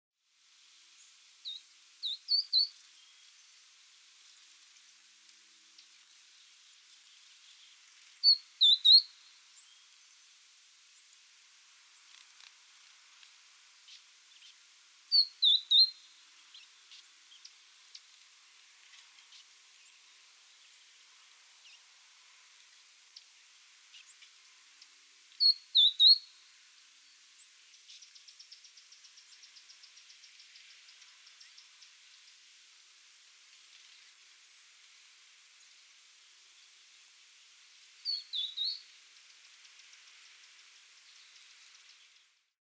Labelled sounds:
Verdin (Auriparus flaviceps)
- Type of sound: call
- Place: Yaqui Wells. California, United States
- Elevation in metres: 460
- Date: 2012-03-15 07:07